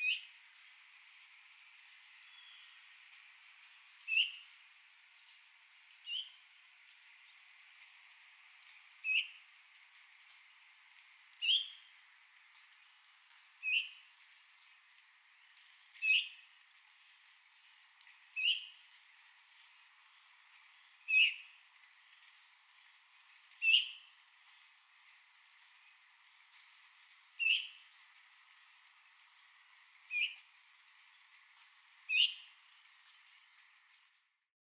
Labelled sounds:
Veery (Catharus fuscescens)
- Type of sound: call